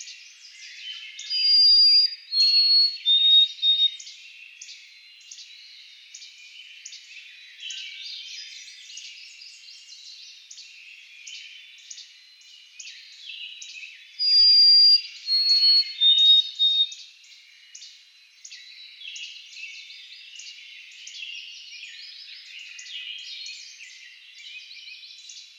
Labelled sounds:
White-throated Sparrow (Zonotrichia albicollis)